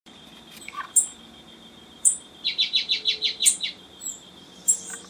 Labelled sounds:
Fuscous Flycatcher (Cnemotriccus fuscatus)
- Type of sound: song
- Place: Terezópolis de Goiás, Fazenda Santa Branca Ecoturismo, Goiás, Brazil
- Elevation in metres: 800
- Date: 2017-08-04 08:47